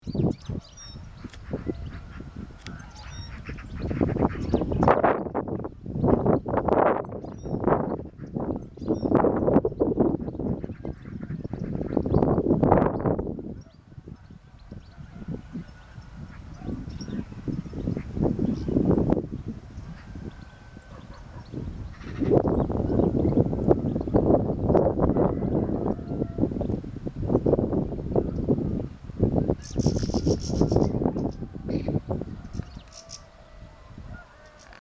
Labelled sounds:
European Goldfinch (Carduelis carduelis)
- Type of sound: song
- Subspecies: carduelis
- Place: Toky, Pidvolochys'kyi district, Ternopil's'ka oblast, Ukraine
- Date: 2017-03-14 12:40